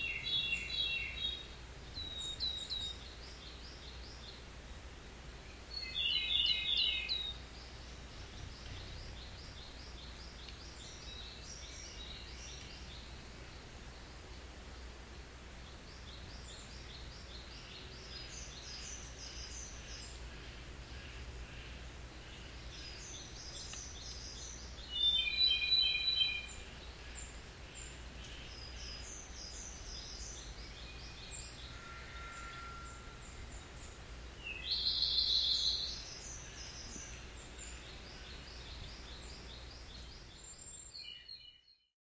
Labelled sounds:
Ryukyu Robin (Larvivora komadori)
- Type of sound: song